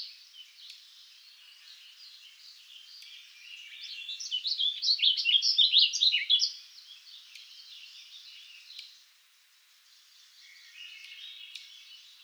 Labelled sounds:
Warbling Vireo (Vireo gilvus)
- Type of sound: song